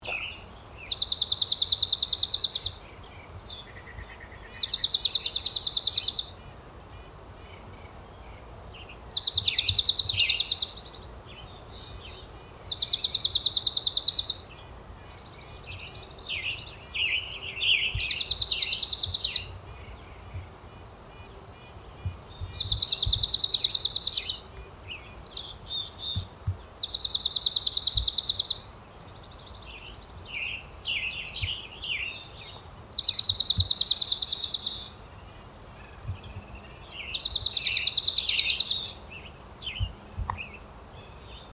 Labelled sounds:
Dark-eyed Junco (Junco hyemalis)
- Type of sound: song
- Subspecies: oreganus
- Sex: male
- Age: adult
- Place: Carson City, Douglas County, Nevada, United States
- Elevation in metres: 2400
- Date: 2021-07-06 06:00
- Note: About 15m away in mixed conifer forest